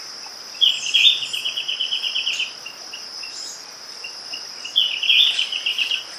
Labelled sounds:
Ferruginous Antbird (Drymophila ferruginea)
- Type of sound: song
- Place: Antonina, Parana Pousada Vila Flor Sede Orninthos, Brazil
- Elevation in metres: 70
- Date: 2019-04-15 7:25